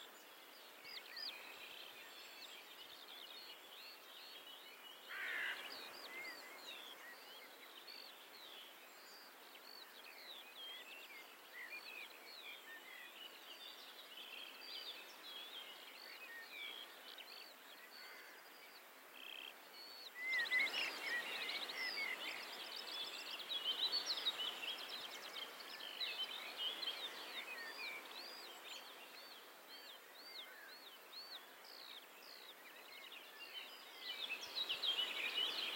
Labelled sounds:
Eurasian Skylark (Alauda arvensis)
- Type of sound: song